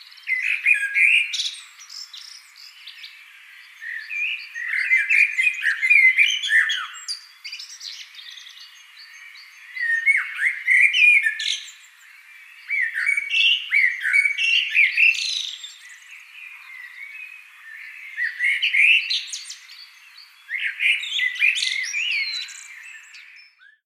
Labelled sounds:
Common Blackbird (Turdus merula)
- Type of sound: song